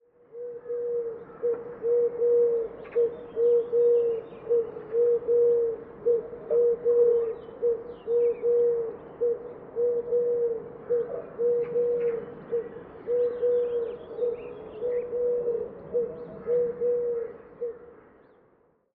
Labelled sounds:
Eurasian Collared Dove (Streptopelia decaocto)
- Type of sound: song
- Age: adult
- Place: Arrondissement de Toulouse (near Cornebarrieu), Haute-Garonne, Occitanie, France
- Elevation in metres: 160
- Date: 2023-05-01 07:40